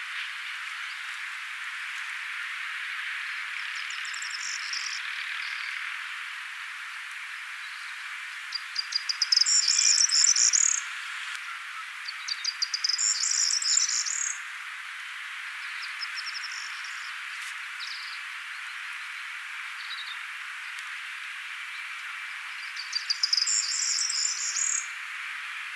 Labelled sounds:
Corn Bunting (Emberiza calandra)
- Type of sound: song